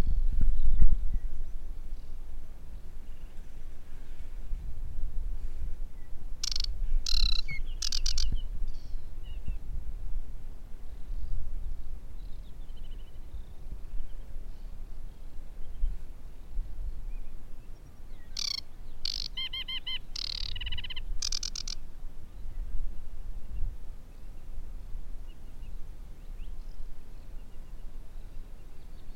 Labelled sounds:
Aquatic Warbler (Acrocephalus paludicola)
- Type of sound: song